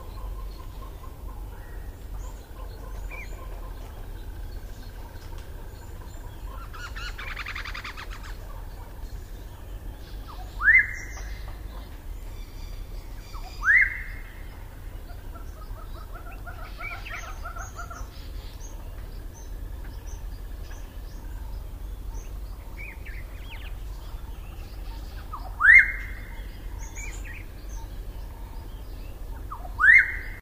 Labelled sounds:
Black-headed Oriole (Oriolus larvatus)
- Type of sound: call